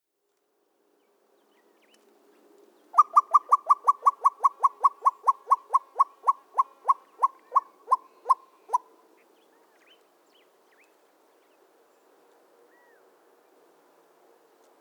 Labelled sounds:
Moustached Turca (Pteroptochos megapodius)
- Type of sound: call
- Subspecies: megapodius
- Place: Farellones, Region Metropolitana, Chile
- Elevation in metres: 2500
- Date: 2018-10-20 02:30
- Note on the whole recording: This is the extended record. First the loudest territorial call (Classic sound in the central chile hillside) an later 5 short and low gained call. This record is necessary to compare the gain between the two calls